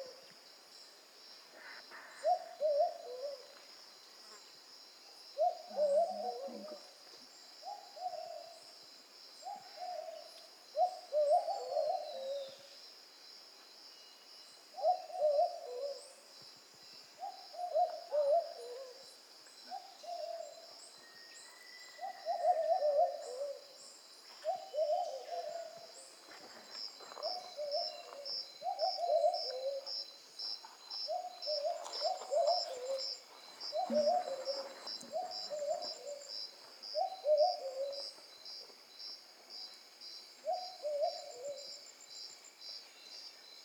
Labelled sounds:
Plumbeous Pigeon (Patagioenas plumbea)